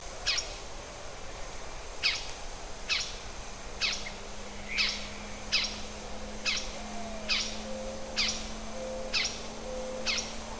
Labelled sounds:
White-throated Towhee (Melozone albicollis)
- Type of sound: call
- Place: Yagul, Oaxaca, Mexico
- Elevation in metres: 1500
- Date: 2001-03-21 07:30
- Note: (Archiv. tape 125 side B track 32 seq. C)